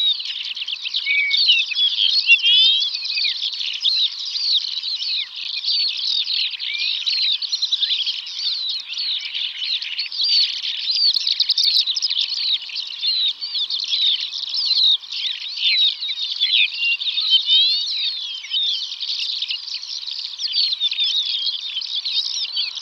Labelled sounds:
Dupont's Lark (Chersophilus duponti)
- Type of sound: song